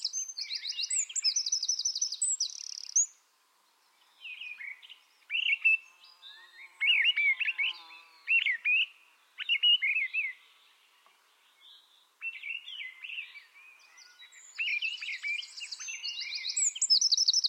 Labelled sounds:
Mistle Thrush (Turdus viscivorus)
- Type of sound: song